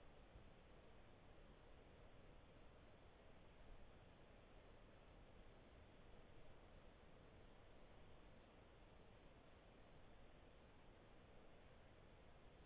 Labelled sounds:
Blakiston's Fish Owl (Bubo blakistoni)
- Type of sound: duet